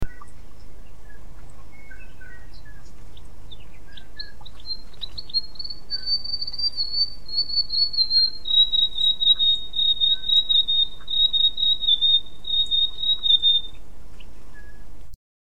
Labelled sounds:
Brown-breasted Gerygone (Gerygone ruficollis)
- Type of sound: song
- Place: Enga Province; Kumul Lodge, Papua New Guinea
- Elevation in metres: 2800
- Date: 2019-07-28 11:30
- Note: Recorded using Wildlife Acoustics SM4, fixed 1m above ground at edge of forest. Original recording 16 bit 48Khz wav file converted to variable bit rate MP3. Level increased to -3dB. Noise below 30Hz manually reduced. Stems separated using Spectral Layers Pro 8 and reduction applied to 'noise' layer only. Two clicks manually removed above and below line of song on sonogram